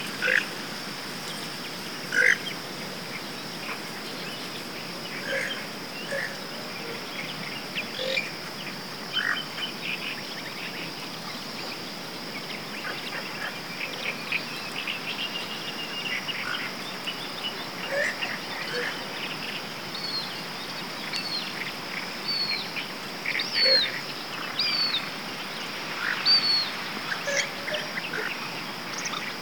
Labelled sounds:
Western Swamphen (Porphyrio porphyrio)